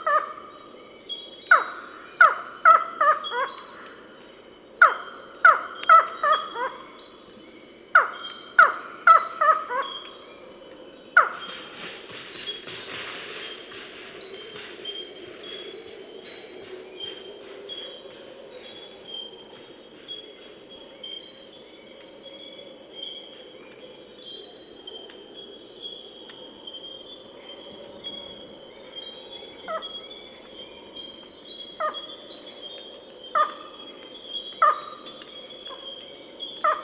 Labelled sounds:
Cryptic Forest Falcon (Micrastur mintoni)
- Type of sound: song